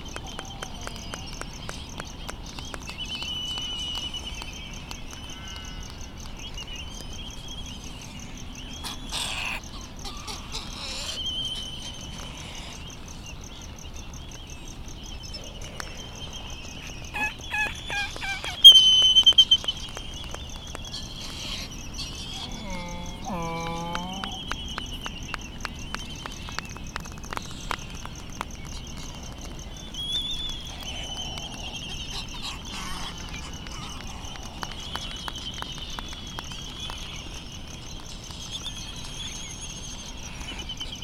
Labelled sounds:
Laysan Albatross (Phoebastria immutabilis)